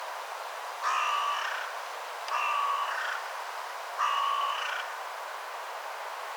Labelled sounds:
Carrion Crow (Corvus corone)
- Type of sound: song
- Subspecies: orientalis
- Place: Baikal Ringing Station, Tankhoy, Irkutsk, Russian Federation
- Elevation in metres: 440
- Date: 2018-06-07 05:11